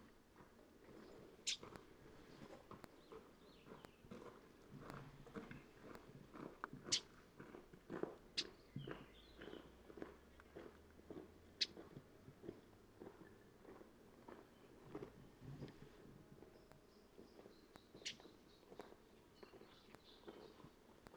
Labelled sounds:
Plain Leaf Warbler (Phylloscopus neglectus)
- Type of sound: call
- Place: Wadi near Masafi, Ras al Khaimah, United Arab Emirates
- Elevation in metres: 550
- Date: 2021-12-17 09:30